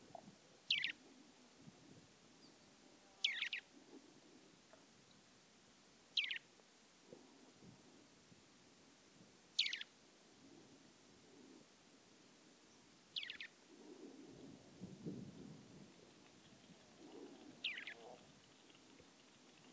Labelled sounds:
Asian Short-toed Lark (Alaudala cheleensis)
- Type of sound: call
- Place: Mankhan, Khovd, Mongolia
- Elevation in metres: 1300
- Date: 2018-09-23 07:00